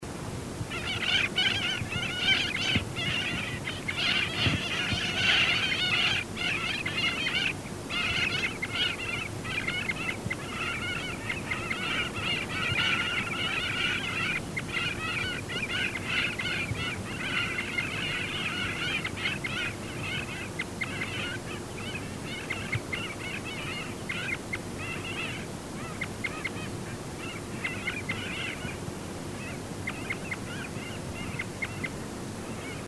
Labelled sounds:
Mitred Parakeet (Psittacara mitratus)
- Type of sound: flight call
- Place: Cochabamba: 6 km W Mizque, Bolivia
- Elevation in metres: 2400
- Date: 1987-04-18
- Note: Ref. tape 4B 124-126